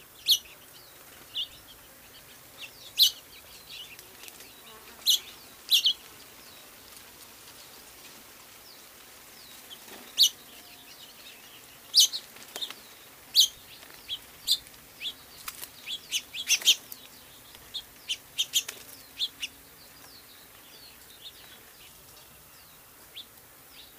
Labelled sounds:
House Finch (Haemorhous mexicanus)